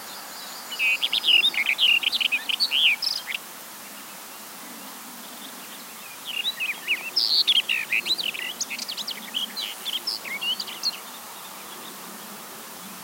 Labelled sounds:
Barred Warbler (Curruca nisoria)
- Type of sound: song
- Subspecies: nisoria
- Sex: male
- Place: Pouzdřany, Břeclav District, South Moravian Region, Czech Republic
- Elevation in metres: 280
- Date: 2016-05-20 13:00